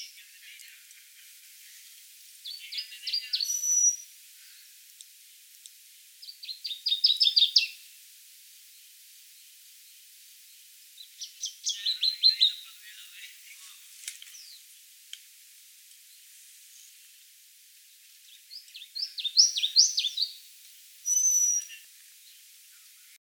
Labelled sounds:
Brown Woodland Warbler (Phylloscopus umbrovirens)
- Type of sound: song